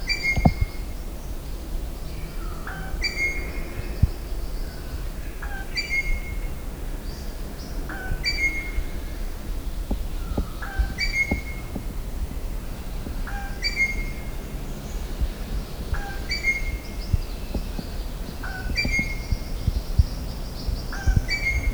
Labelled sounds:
Crimson Rosella (Platycercus elegans)
- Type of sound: call
- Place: Border Ranges National Park (near Gradys Creek), Kyogle Council, New South Wales, Australia
- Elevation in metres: 320
- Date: 2023-11-01 07:30